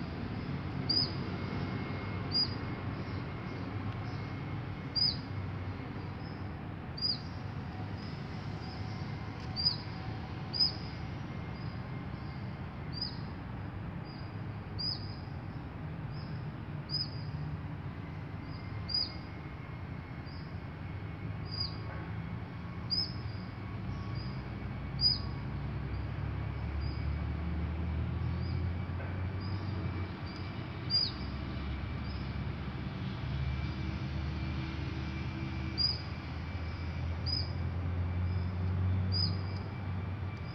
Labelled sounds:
Common Chiffchaff (Phylloscopus collybita)
- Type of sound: call